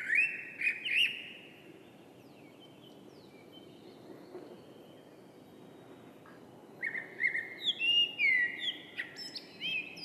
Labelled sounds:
Chinese Blackbird (Turdus mandarinus)